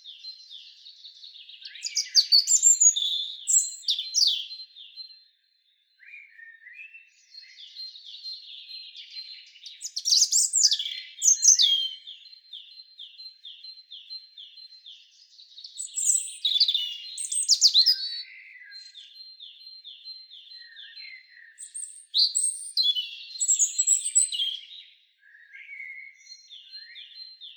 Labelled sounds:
European Robin (Erithacus rubecula)
- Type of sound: song